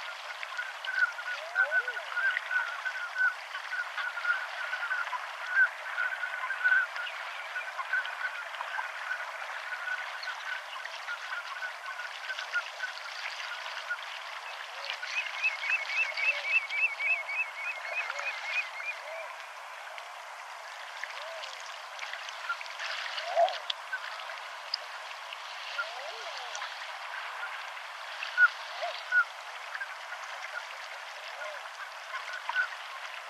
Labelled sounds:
Common Scoter (Melanitta nigra)